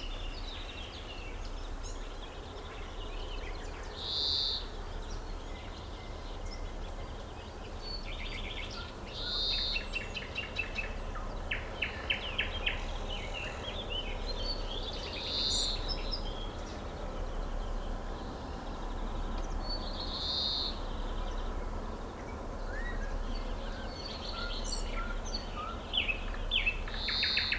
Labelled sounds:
European Greenfinch (Chloris chloris)